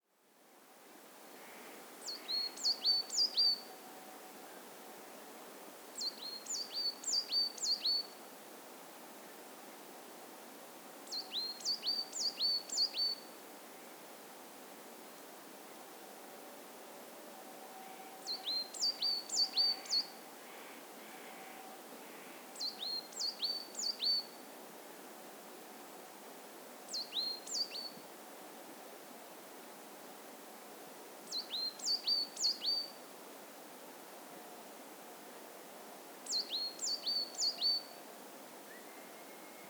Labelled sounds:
Coal Tit (Periparus ater)
- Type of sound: song
- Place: Nüziders, Bludenz, Vorarlberg, Austria
- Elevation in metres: 1300
- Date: 2022-01-15 12:00